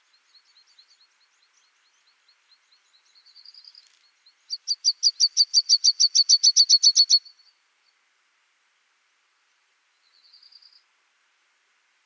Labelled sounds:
Water Pipit (Anthus spinoletta)
- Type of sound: song